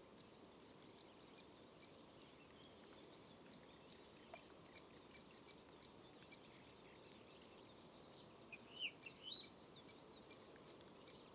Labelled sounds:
Bluethroat (Luscinia svecica)
- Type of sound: song